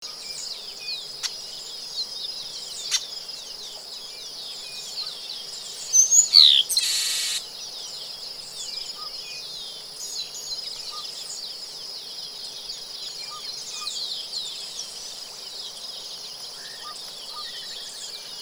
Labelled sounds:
Chestnut-capped Blackbird (Chrysomus ruficapillus)
- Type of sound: call, song
- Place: Montanha, Espírito Santo, Brazil
- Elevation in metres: 190
- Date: 2018-03-01 07:00